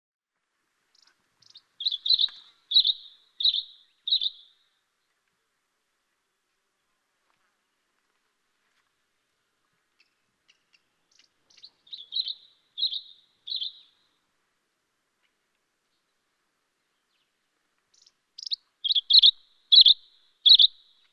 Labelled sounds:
Long-billed Crombec (Sylvietta rufescens)
- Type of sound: song
- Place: Skitteryskloof, Tangua, Western Cape, South Africa
- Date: 2017-09-18 12:00